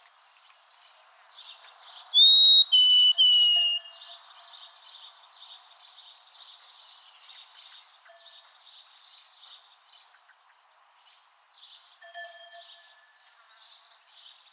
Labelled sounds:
White-throated Sparrow (Zonotrichia albicollis)
- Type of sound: song